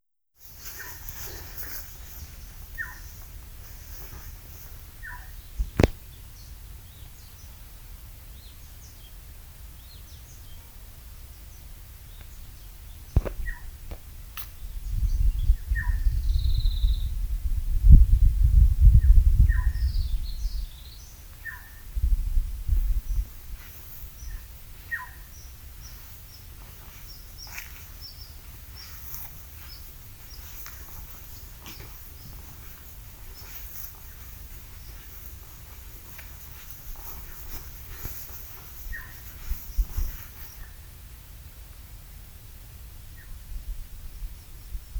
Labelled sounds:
Mountain Oriole (Oriolus percivali)
- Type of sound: call
- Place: Castle Forest Lodge, Mt. Kenya, Kirinyaga County, Kenya
- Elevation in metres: 2100
- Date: 2019-03-14 07:00